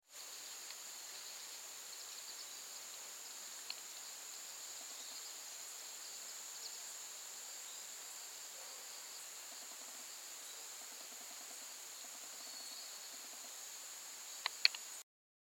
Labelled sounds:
Sick's Swift (Chaetura meridionalis)
- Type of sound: flight call
- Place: Belo Oriente, Minas Gerais, Brazil
- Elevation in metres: 260
- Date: 2014-03-27 16:00